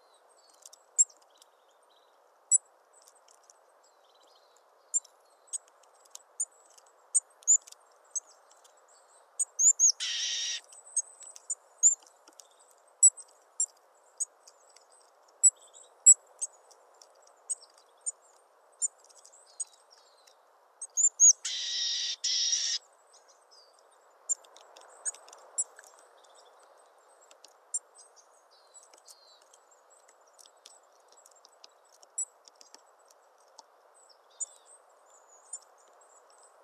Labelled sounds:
Willow Tit (Poecile montanus)
- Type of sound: call